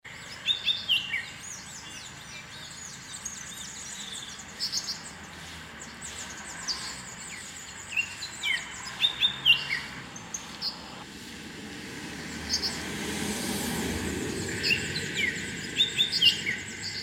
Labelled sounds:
Olivaceous Saltator (Saltator olivascens)
- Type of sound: song
- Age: adult
- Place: Honda, Honda, Tolima, Colombia
- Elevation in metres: 200
- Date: 2022-02-22 07:47